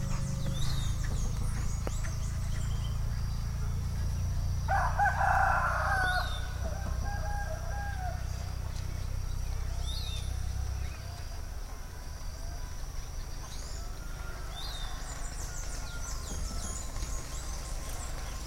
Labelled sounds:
Piratic Flycatcher (Legatus leucophaius)
- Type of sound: song
- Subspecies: leucophaius
- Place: Campos de Bragança, Para, Brazil
- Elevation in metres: 10
- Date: 2013-10-07 07:00
- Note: at the edge of a settlement